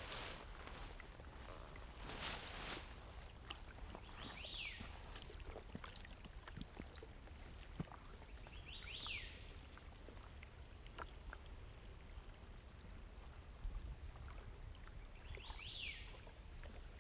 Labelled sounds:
Taiwan Cupwing (Pnoepyga formosana)
- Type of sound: song